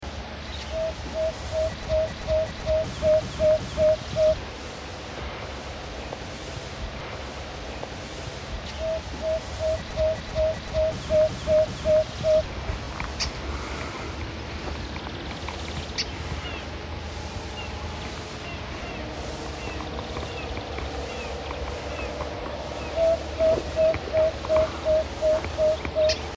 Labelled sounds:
Acacia Pied Barbet (Tricholaema leucomelas)
- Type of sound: call
- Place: North Pofadder (6km) on road to Onseepkans(R358), Northern Cape, South Africa
- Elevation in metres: 984
- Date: 2003-09-18